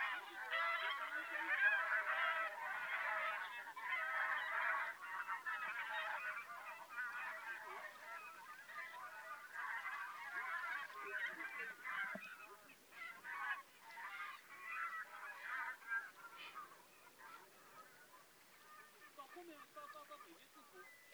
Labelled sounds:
Taiga Bean Goose (Anser fabalis)
- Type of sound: flight call